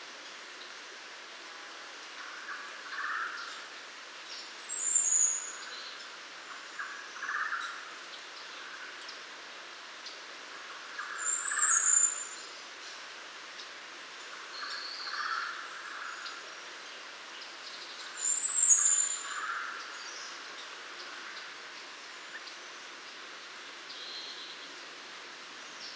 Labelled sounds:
Yellow-breasted Warbler (Phylloscopus montis)
- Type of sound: song